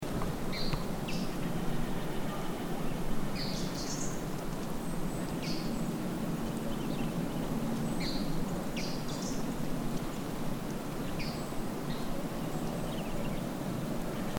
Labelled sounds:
Song Sparrow (Melospiza melodia)